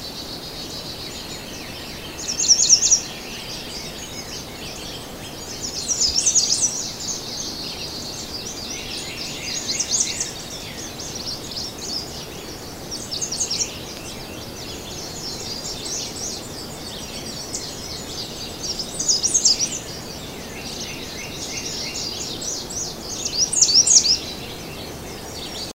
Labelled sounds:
American Redstart (Setophaga ruticilla)
- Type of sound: song